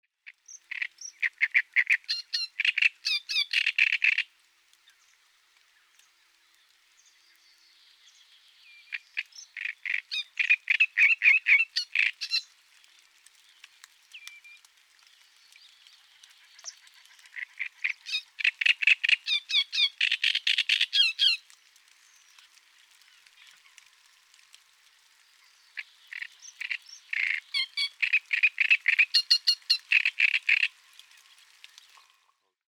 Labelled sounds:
Great Reed Warbler (Acrocephalus arundinaceus)
- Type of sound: song
- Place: Dronten, Dronten, Flevoland, Netherlands
- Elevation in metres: 0
- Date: 2017-05-13 20:30